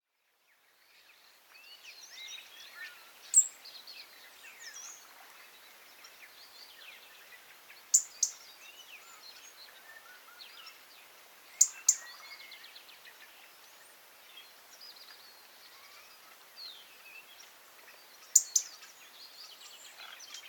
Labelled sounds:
European Robin (Erithacus rubecula)
- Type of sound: call, song
- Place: Valle del Guadiato (near Villaviciosa de Córdoba), Córdoba, Andalucía, Spain
- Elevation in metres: 320
- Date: 2023-11-21